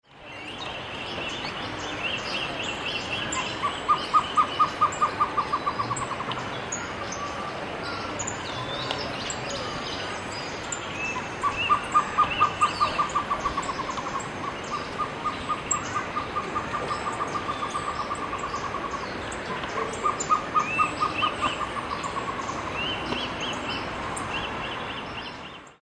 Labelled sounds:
Great Antshrike (Taraba major)
- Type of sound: song
- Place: Corredor Ecológico La Dulcera // Sector La Bombonera, Pereira, Risaralda, Colombia
- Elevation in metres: 1400
- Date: 2018-11-23 09:30